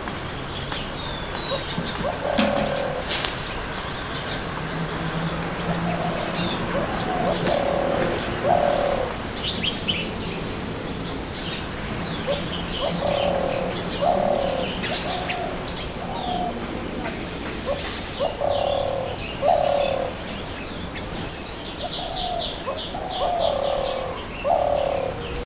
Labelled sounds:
Spotted Dove (Spilopelia chinensis)
- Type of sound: song